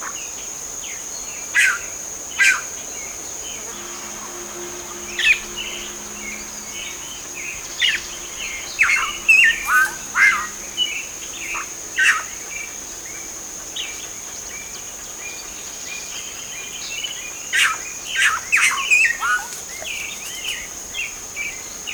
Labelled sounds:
Red-rumped Cacique (Cacicus haemorrhous)